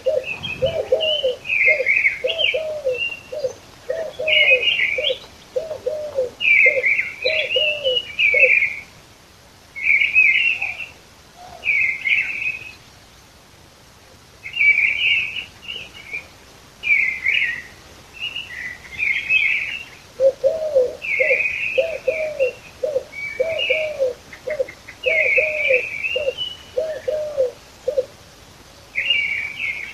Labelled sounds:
Eurasian Collared Dove (Streptopelia decaocto)